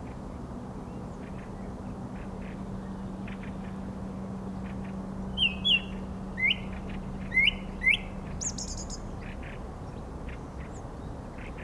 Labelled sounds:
Song Thrush (Turdus philomelos)
- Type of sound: song